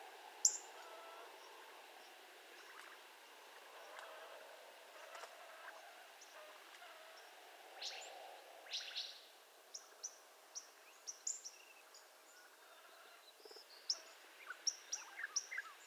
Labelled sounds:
Curve-billed Thrasher (Toxostoma curvirostre)